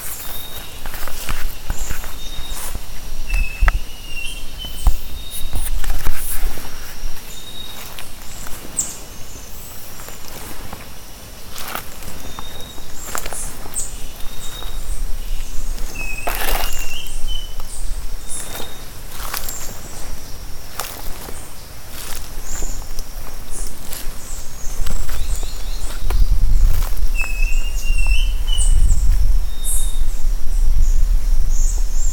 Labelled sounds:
Northern Schiffornis (Schiffornis veraepacis)
- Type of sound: song